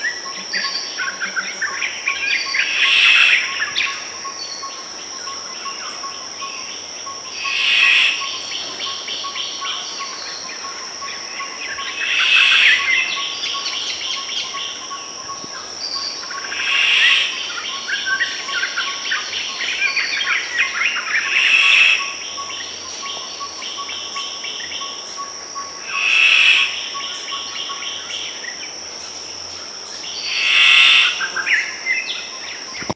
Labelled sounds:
Willard's Sooty Boubou (Laniarius willardi)
- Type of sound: alarm call